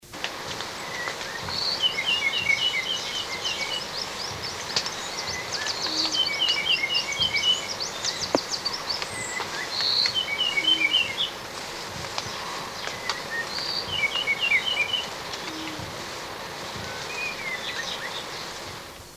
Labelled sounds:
Peruvian Wren (Cinnycerthia peruana)
- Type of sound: song
- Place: Huánuco: Carpish Tunnel, Peru
- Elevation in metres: 2760
- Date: 1983-08-03